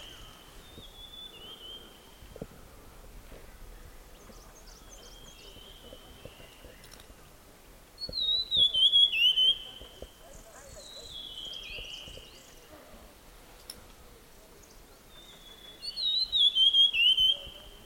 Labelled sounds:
Beautiful Sibia (Heterophasia pulchella)